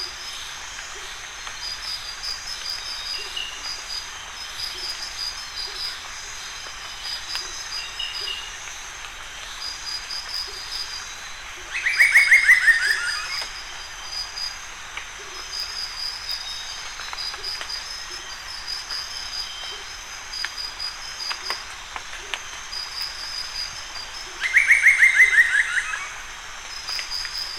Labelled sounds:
Amazonian Barred Woodcreeper (Dendrocolaptes certhia)
- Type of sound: song